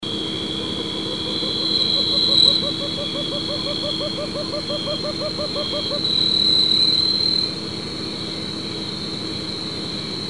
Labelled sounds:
Cinnamon Screech Owl (Megascops petersoni)
- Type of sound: song
- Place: Zamora-Chinchipe: Chinapinza at 1700 m, Ecuador
- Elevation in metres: 1700
- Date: 1990-09-10